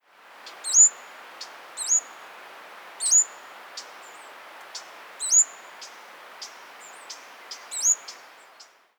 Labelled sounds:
Madeira Firecrest (Regulus madeirensis)
- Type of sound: alarm call
- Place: Madeira, Madeira, Portugal
- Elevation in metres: 550
- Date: 2016-05-02 19:30